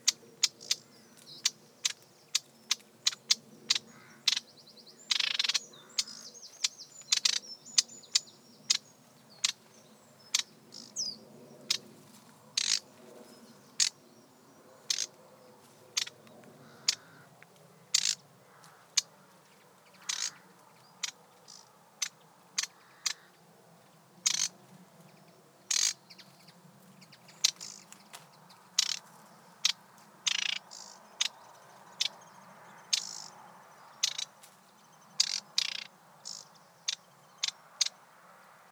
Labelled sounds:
Sedge Warbler (Acrocephalus schoenobaenus)
- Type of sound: call